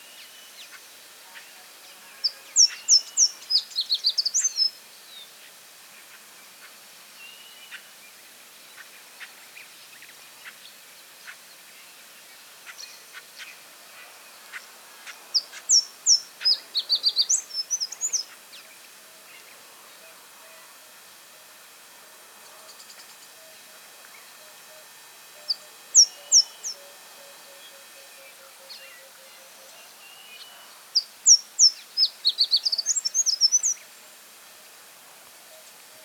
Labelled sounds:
Purple-banded Sunbird (Cinnyris bifasciatus)
- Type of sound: song